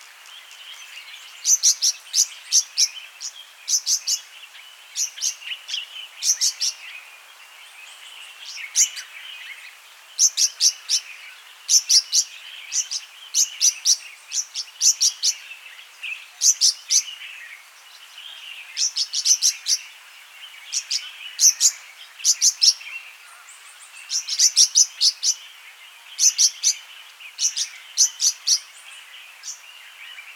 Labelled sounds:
White-eyed Slaty Flycatcher (Melaenornis fischeri)
- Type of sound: call